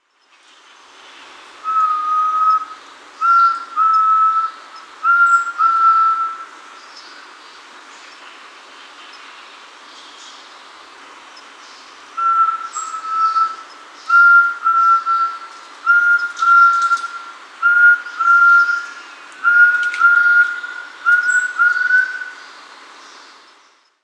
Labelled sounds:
Rufous-throated Partridge (Arborophila rufogularis)
- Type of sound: song
- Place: Doi Pha Hom Pok National Park (Doi Lang East), Thailand
- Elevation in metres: 1800
- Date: 2016-03-05 07:30